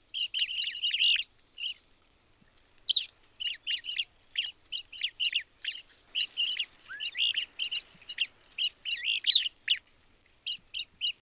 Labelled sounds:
Evening Grosbeak (Hesperiphona vespertina)
- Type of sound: call